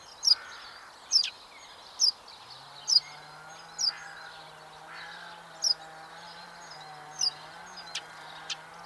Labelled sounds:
Eurasian Tree Sparrow (Passer montanus)
- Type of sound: call, flight call, song
- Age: adult
- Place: Rodersdorf, Dorneck, Solothurn, Switzerland
- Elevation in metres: 380
- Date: 2021-02-20 09:50